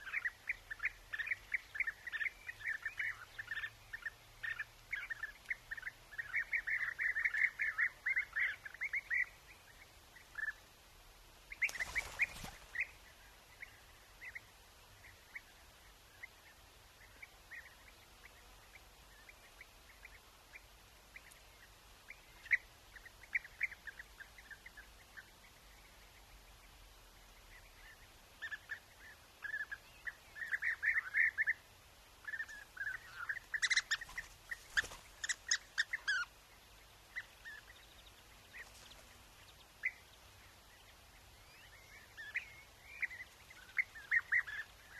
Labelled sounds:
European Bee-eater (Merops apiaster)